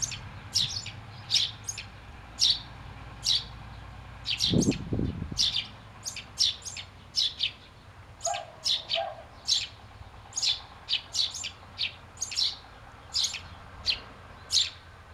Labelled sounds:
Eurasian Tree Sparrow (Passer montanus)
- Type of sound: song